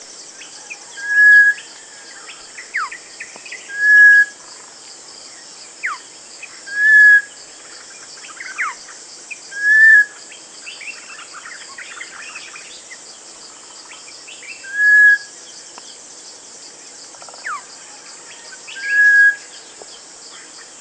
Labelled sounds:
Brown Illadopsis (Illadopsis fulvescens)
- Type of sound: song
- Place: Ahlon-Sassanou area, Plateaux, Togo
- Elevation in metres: 440
- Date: 2014-03-22 07:30
- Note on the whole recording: Recorded with Olympus LS-11 and Sennheiser ME67